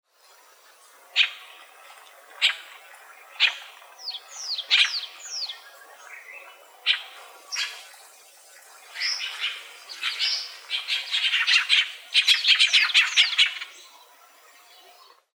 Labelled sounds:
Yellow-throated Leaflove (Atimastillas flavicollis)
- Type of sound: call
- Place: Buhoma, Bwindi Impenetrable Forest, Uganda
- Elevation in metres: 1500
- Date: 2015-03-01 14:53
- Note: Two or more individuals calling from dense undergrowth. Habitat: secondary evergreen forest